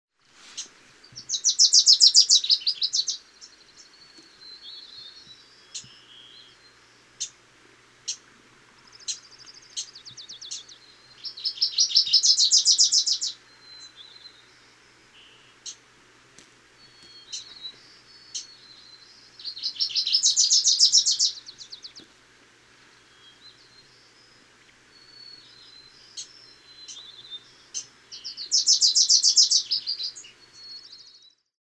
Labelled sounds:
Wilson's Warbler (Cardellina pusilla)
- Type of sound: call, song
- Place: Healy, Denali, Alaska, United States
- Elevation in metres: 420
- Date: 2016-06-08 05:00